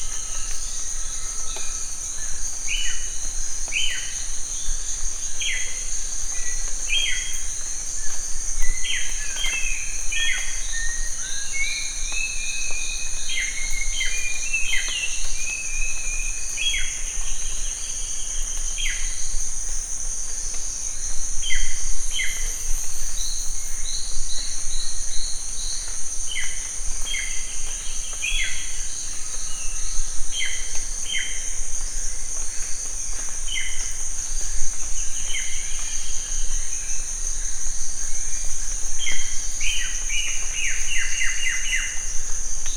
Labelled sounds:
Scarlet-rumped Cacique (Cacicus microrhynchus)
- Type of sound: song